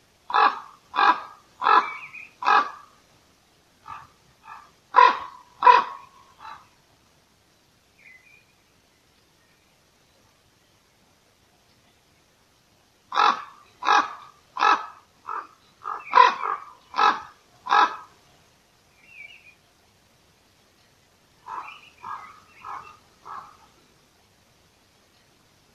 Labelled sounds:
Northern Raven (Corvus corax)
- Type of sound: call